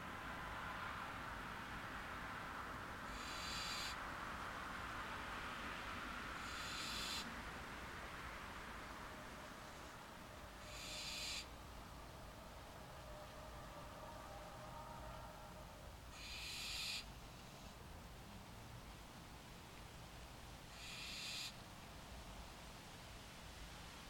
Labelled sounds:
Western Barn Owl (Tyto alba)